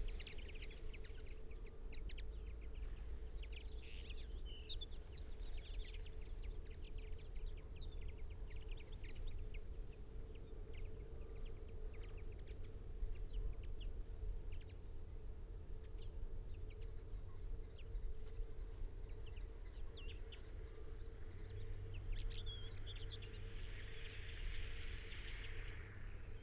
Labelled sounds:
Common Linnet (Linaria cannabina)